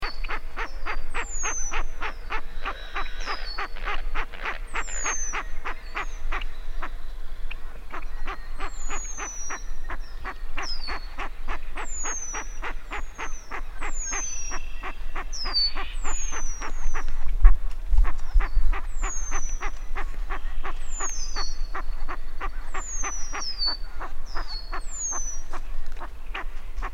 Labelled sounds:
Red-winged Blackbird (Agelaius phoeniceus)
- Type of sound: call
- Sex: male
- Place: 3 km south of Fishing Lake, SK, Canada
- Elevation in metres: 3
- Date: 2013-06-04 21:11